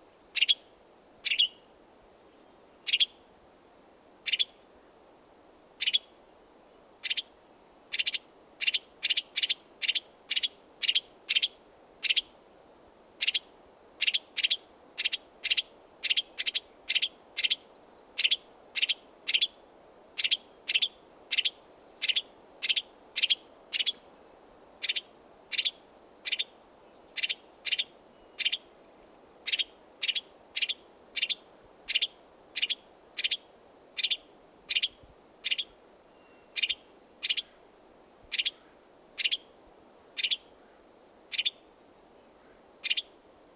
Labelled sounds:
Western Tanager (Piranga ludoviciana)
- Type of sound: call